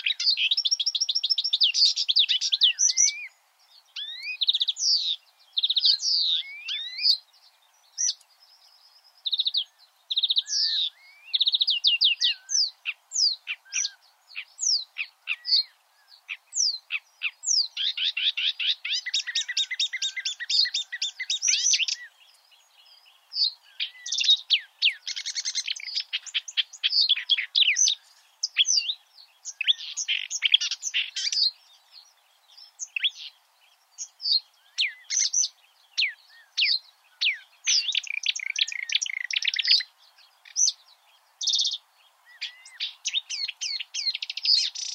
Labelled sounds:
Marsh Warbler (Acrocephalus palustris)
- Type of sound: song